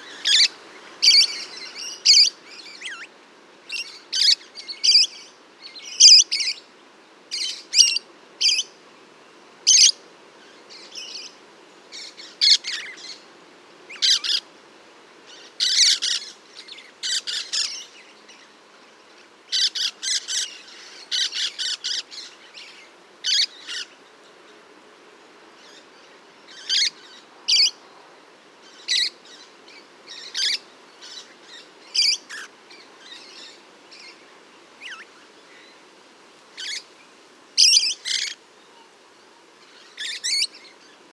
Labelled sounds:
Musk Lorikeet (Glossopsitta concinna)
- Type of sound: call